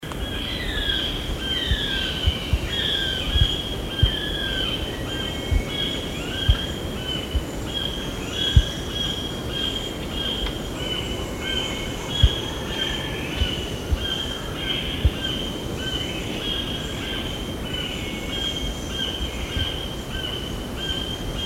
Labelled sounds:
Pacific Kingfisher (Todiramphus sacer)
- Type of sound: song
- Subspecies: solomonis
- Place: Tawaitara 3 km E Kirakira, Makira, Solomon Islands
- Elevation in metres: 20
- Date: 2006-11-24 07:00
- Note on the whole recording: Not seen. Tape ref. B 263-274